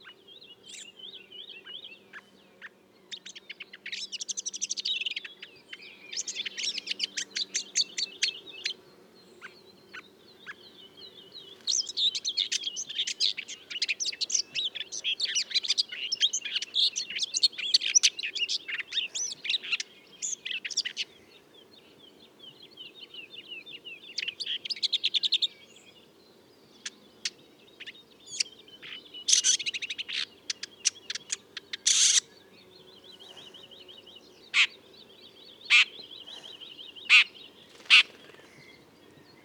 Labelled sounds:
Red-backed Shrike (Lanius collurio)
- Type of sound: call, imitation, song
- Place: Charigny, Côte-d'Or, Bourgogne-Franche-Comté, France
- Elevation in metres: 440
- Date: 2020-05-17 08:05